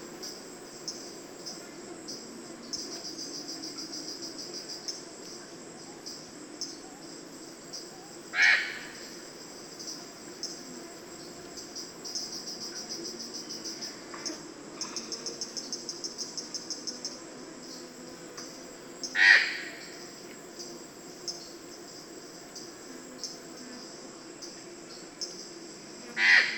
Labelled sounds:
Eclectus Parrot (Eclectus roratus)
- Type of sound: call